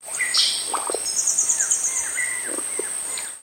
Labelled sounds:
Guira Tanager (Hemithraupis guira)
- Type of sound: call, song
- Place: Montsinéry-Tonnegrande, Rivière des Cascades, French Guiana
- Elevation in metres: 10
- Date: 2019-04-02 11:00